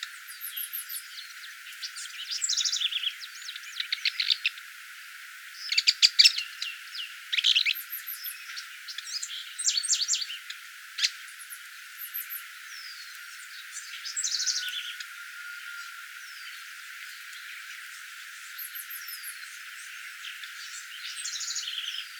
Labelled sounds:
Necklaced Spinetail (Synallaxis stictothorax)
- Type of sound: song